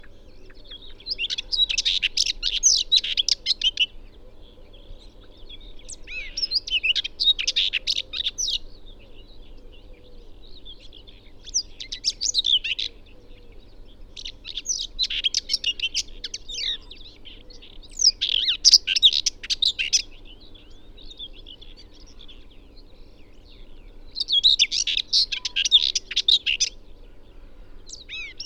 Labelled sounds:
Common Whitethroat (Curruca communis)
- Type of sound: song
- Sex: male
- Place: Ryedale District (near Helperthorpe), North Yorkshire, England, United Kingdom
- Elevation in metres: 80
- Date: 2009-07-04 04:58